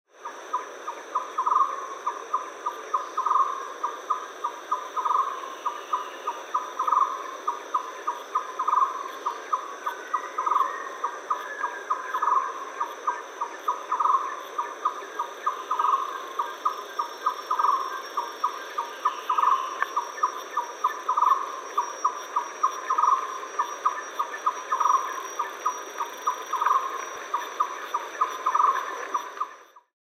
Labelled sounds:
Yellow-crowned Barbet (Psilopogon henricii)
- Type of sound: song
- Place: Kuala Terenggan area. Taman Negara, Pahang, Malaysia
- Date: 2014-06-03 12:30